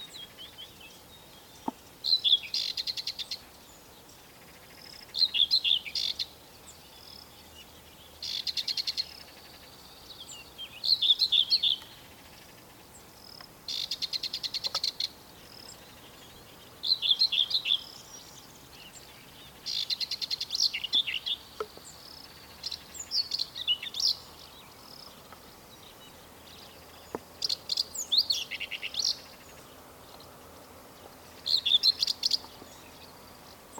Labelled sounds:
Common Whitethroat (Curruca communis)